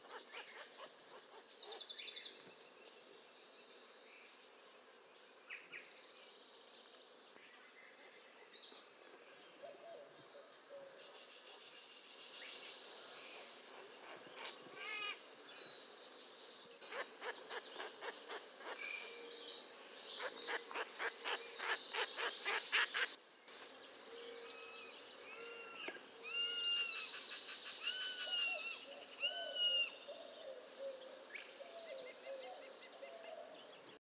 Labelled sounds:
Zone-tailed Hawk (Buteo albonotatus)
- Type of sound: call